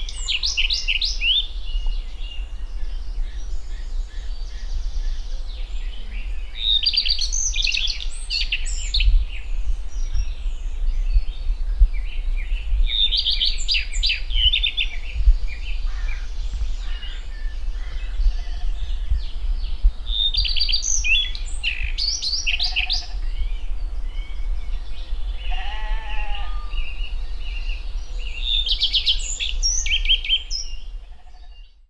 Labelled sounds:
Common Redstart (Phoenicurus phoenicurus)
- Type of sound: song